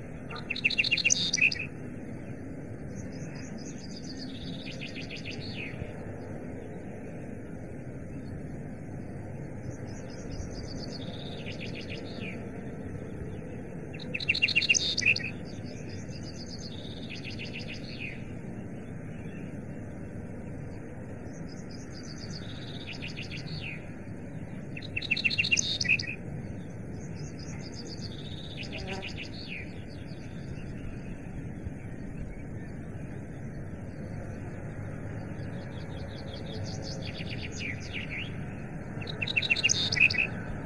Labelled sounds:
Cinereous Bunting (Emberiza cineracea)
- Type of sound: song